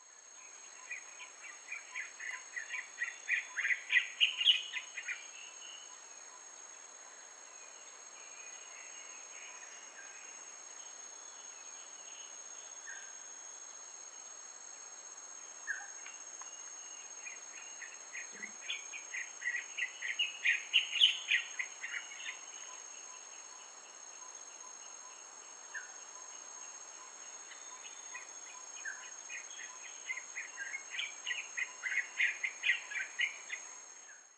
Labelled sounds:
Yellow-whiskered Greenbul (Eurillas latirostris)
- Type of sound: song
- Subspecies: latirostris
- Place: Kibira Forest NP (Teza), Burundi
- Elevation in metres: 2200
- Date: 2019-07-14 09:00